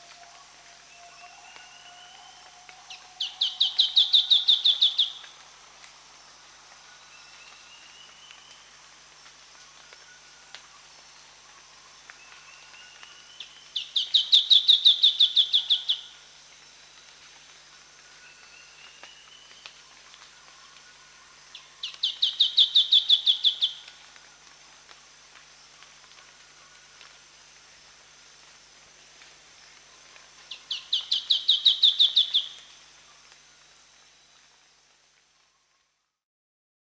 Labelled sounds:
Scaly-crowned Babbler (Malacopteron cinereum)
- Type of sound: song